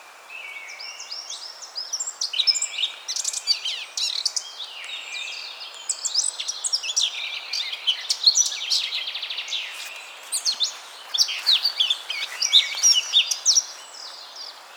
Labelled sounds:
Eurasian Blackcap (Sylvia atricapilla)
- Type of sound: song, untypical song
- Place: Zielonczyn, West Pomerania, Poland
- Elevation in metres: 10
- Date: 2016-05-15 07:00